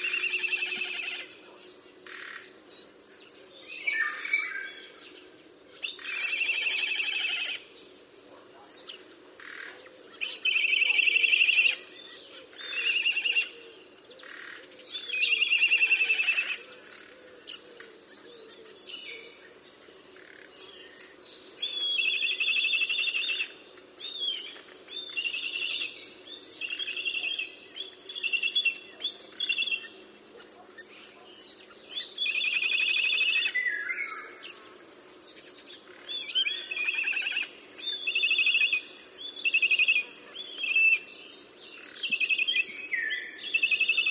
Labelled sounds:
Black Kite (Milvus migrans)
- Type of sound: call